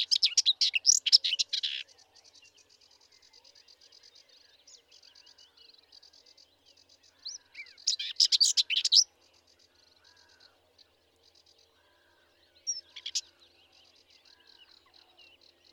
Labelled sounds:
Common Whitethroat (Curruca communis)
- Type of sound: song